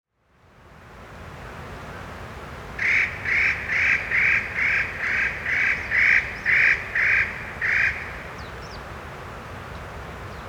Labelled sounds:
Spotted Nutcracker (Nucifraga caryocatactes)
- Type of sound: call
- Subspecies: macella
- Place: Polangpati, Rasuwa, Bagmati Province, Nepal
- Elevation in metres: 3100
- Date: 2023-03-05 14:00